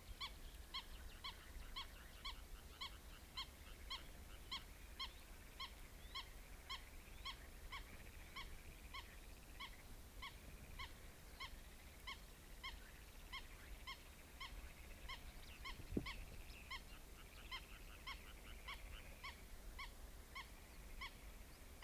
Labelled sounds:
Black-winged Stilt (Himantopus himantopus)
- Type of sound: call